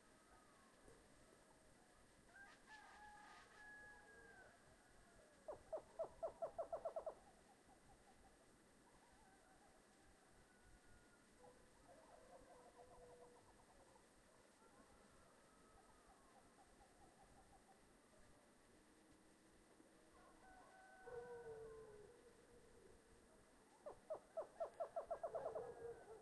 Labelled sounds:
Balsas Screech Owl (Megascops seductus)
- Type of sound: song